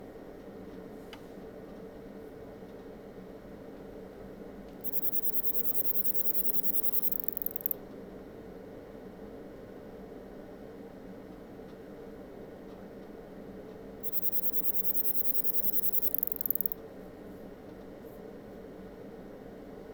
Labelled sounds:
Platycleis affinis
- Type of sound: calling song
- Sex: male
- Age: adult
- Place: Strouma valley: 2 km N of Hursovo village, Bulgaria
- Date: 2008-07-08 20:10
- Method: studio recording